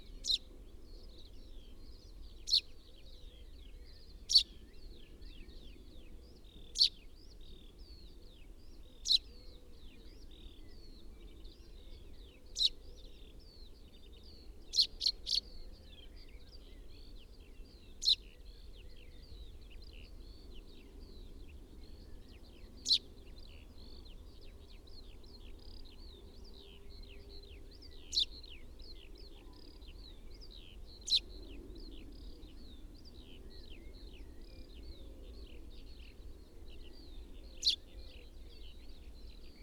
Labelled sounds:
Common Chaffinch (Fringilla coelebs)
- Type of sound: call